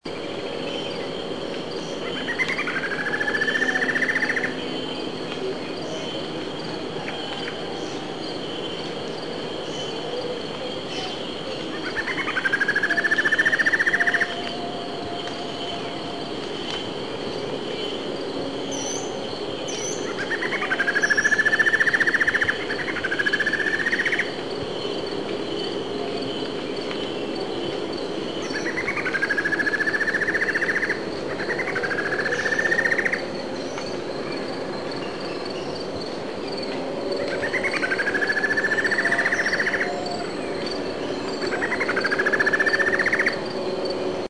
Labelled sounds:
Pectoral Antwren (Herpsilochmus pectoralis)
- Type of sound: song
- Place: Colégio São Cristóval, Aracaju, state of Sergipe, Brazil
- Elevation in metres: 10
- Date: 2004-04-20 07:00
- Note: group of four or five individuals, on the canopy of a semidecidual forest, at about 11 km from Aracaju